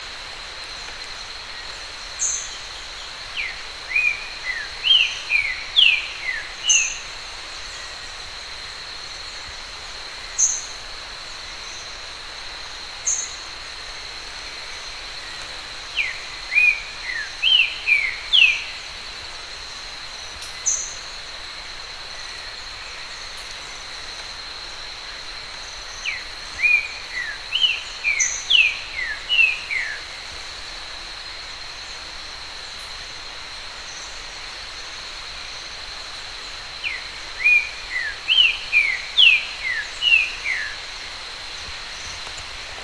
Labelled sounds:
Green-winged Saltator (Saltator similis)